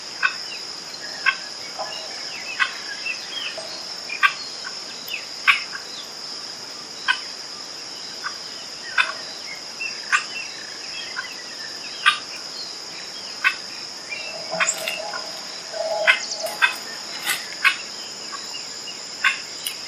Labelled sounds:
Crested Oropendola (Psarocolius decumanus)
- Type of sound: call
- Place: Estreito, Maranhão Fazenda Posse, Brazil
- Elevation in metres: 300
- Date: 2019-07-16 8:16